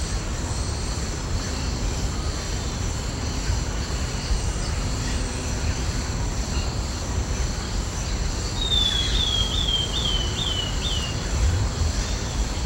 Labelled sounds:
Chestnut-crowned Becard (Pachyramphus castaneus)